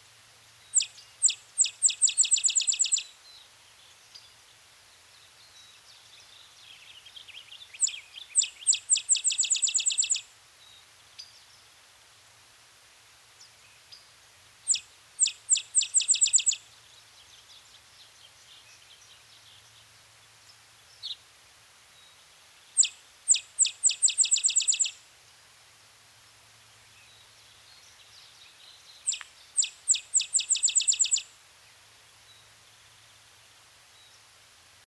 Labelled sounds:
Rufous-winged Sparrow (Peucaea carpalis)
- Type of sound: song